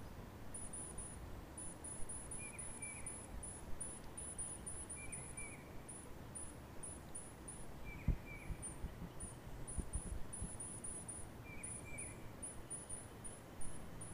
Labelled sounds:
Tufted Titmouse (Baeolophus bicolor)